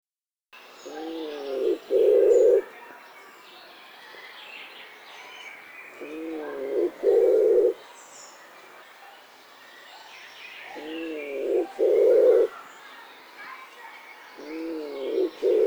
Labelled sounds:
Common Wood Pigeon (Columba palumbus)
- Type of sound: call
- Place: Lörrach, Freiburg, Baden-Württemberg, Germany
- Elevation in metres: 300
- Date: 2018-05-11 09:20